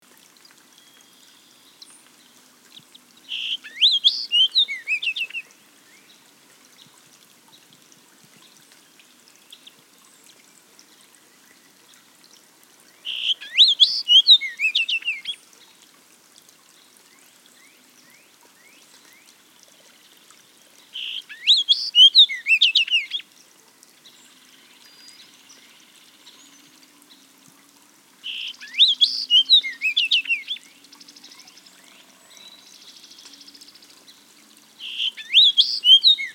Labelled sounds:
Red Fox Sparrow (Passerella iliaca)
- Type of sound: song
- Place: Miesville Ravine Park Reserve, Goodhue County, Minnesota, United States
- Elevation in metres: 220
- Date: 2014-04-18 09:09
- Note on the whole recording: Migrant singing from a perch about 10m above a stream. Overcast and cold. Recorded with homemade parabolic reflector and Sony PCM-M10. HPF